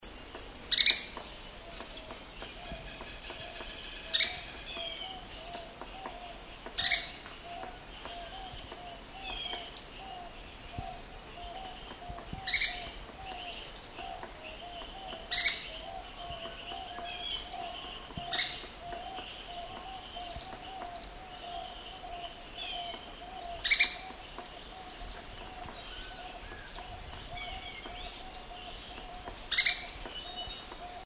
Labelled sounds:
Striped Treehunter (Thripadectes holostictus)
- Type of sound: call
- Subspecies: striatidorsus
- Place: Tandayapa Bird Lodge, Tandayapa Valley, Pichincha, Ecuador
- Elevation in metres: 1960
- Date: 2000-12-09 06:00